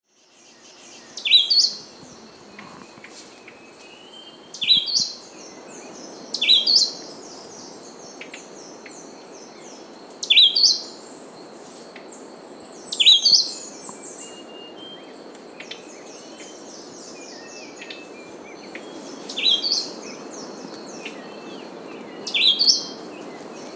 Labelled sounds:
Grey-breasted Wood Wren (Henicorhina leucophrys)
- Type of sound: song
- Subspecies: leucophrys
- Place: Parque Nacional Podocarpus, San Francisco, Zamora Chinchipe, Ecuador
- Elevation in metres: 2800
- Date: 2013-12-12 06:00